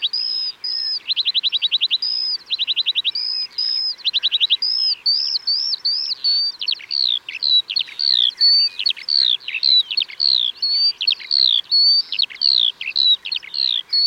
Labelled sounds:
Eurasian Skylark (Alauda arvensis)
- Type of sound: song